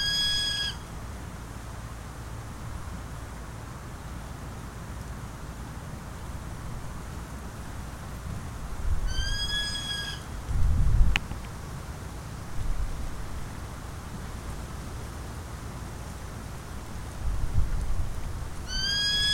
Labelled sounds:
Buffy Fish Owl (Ketupa ketupu)
- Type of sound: call